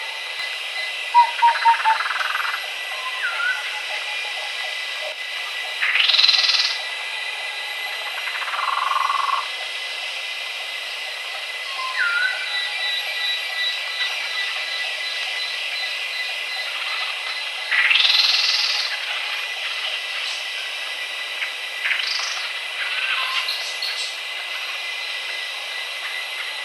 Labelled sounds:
Chestnut-winged Babbler (Cyanoderma erythropterum)